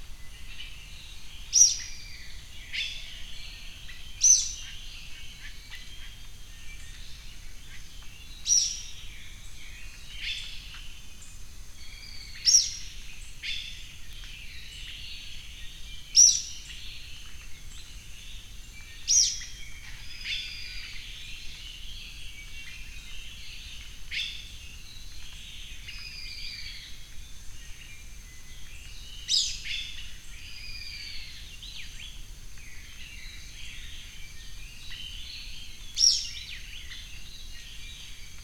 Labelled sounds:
Scaly-throated Foliage-gleaner (Anabacerthia variegaticeps)
- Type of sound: call